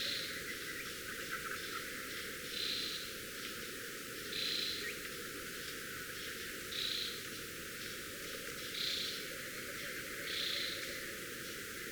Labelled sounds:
Cinnamon Bracken Warbler (Bradypterus cinnamomeus)
- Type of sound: call
- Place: Chita Forest, southern Udzungwa Scarp (btw Funo and Suni camps), Tanzania
- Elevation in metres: 900
- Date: 2019-07-12 08:22
- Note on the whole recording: Volume increase using Audacity. Also, applied a Stop band filter